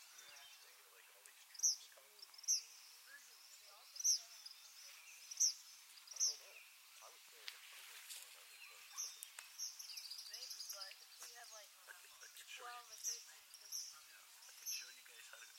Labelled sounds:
Eastern Kingbird (Tyrannus tyrannus)